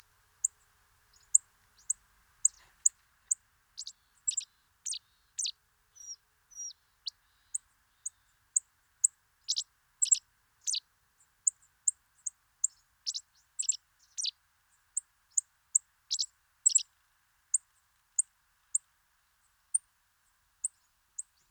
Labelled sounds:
Botteri's Sparrow (Peucaea botterii)
- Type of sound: call, subsong
- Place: Laguna de Texcoco, Texcoco Municipality, Estado de México, Mexico
- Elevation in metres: 2200
- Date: 2022-08-17 10:09